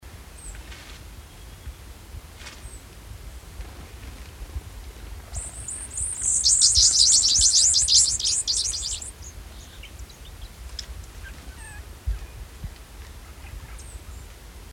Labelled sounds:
Santa Marta Brushfinch (Atlapetes melanocephalus)
- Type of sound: duet
- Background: Amazona mercenaria (call)
- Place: Magdalena: San Lorenzo ridge, Sierra Nevada de Santa Marta, Colombia
- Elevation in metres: 2220
- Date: 2007-02-07 07:10
- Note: Humid forest. Krabbe (2008) cut 7. Tape reference: A 481-482